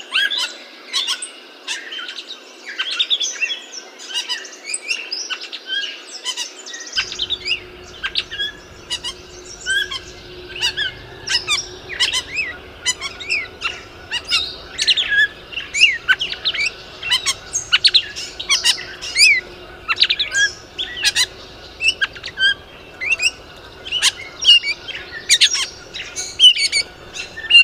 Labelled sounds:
Grey Catbird (Dumetella carolinensis)